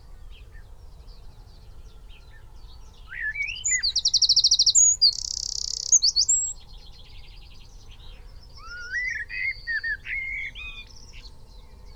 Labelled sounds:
Common Blackbird (Turdus merula)
- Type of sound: song